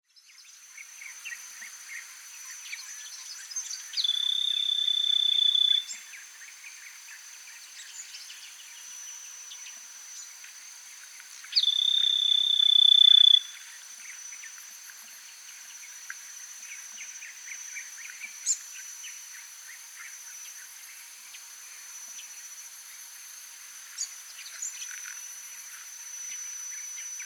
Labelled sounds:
Chestnut-throated Apalis (Apalis porphyrolaema)
- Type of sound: song
- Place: Ruhija, Bwindi Impenetrable Forest, Kisoro, Western Region, Uganda
- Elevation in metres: 2400
- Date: 2015-02-25 14:26